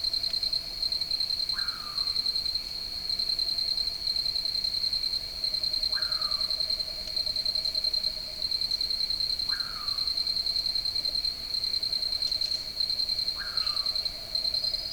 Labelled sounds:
Ocellated Poorwill (Nyctiphrynus ocellatus)
- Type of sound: song